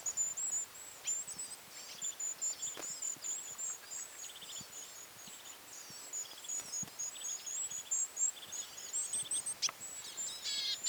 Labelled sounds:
European Crested Tit (Lophophanes cristatus)
- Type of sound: alarm call, call
- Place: Bellefontaine, Jura, Bourgogne-Franche-Comté, France
- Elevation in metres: 1200
- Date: 2021-01-01 08:00